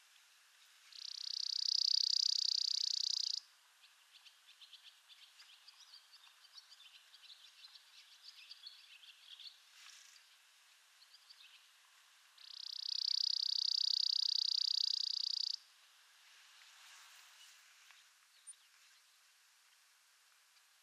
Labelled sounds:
Chipping Sparrow (Spizella passerina)
- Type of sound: song